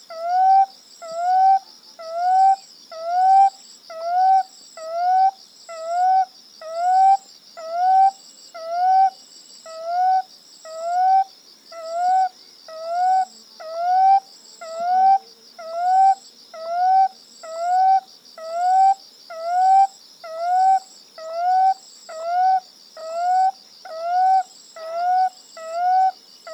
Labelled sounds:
Red-chested Flufftail (Sarothrura rufa)
- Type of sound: call